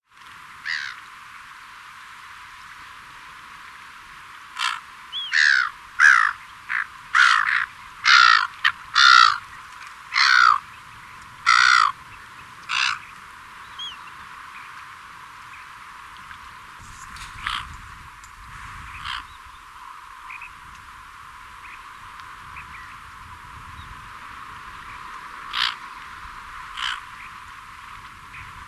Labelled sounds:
Grey-headed Gull (Chroicocephalus cirrocephalus)
- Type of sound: call
- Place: Laguna Paraiso, Lima, Peru
- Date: 2008-07-23 12:00
- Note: ID certainty 100%. (Archiv. tape 531 side A track 72 seq. A)